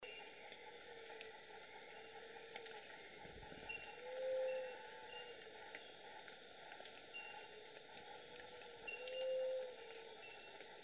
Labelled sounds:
Grey-fronted Dove (Leptotila rufaxilla)
- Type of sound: song
- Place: Belterra, PA - Bacia 399, Brazil
- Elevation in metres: 399
- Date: 2010-11-03 5:51